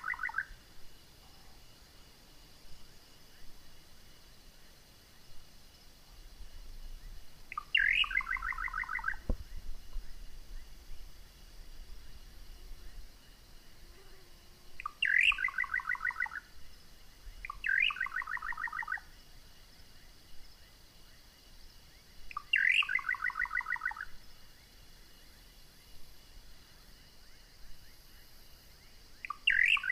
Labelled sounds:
Little Nightjar (Setopagis parvula)
- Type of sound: song